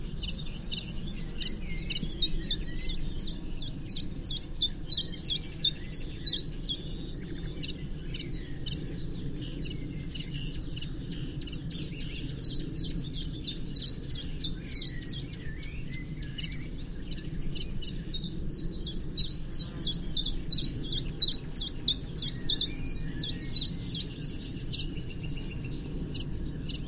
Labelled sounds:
Common Chiffchaff (Phylloscopus collybita)
- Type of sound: song
- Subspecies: collybita
- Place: Frossay, Loire-Atlantique, Pays de la Loire, France
- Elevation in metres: 0
- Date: 2017-06-04 10:00